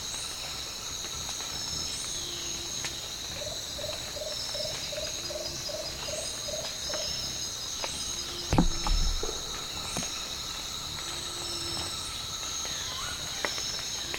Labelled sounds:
Lemon-throated Barbet (Eubucco richardsoni)